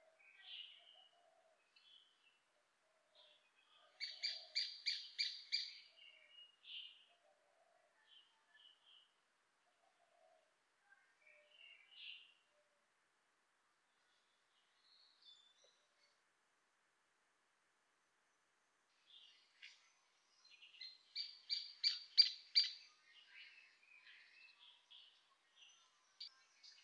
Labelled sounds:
Grey-capped Pygmy Woodpecker (Yungipicus canicapillus)
- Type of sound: song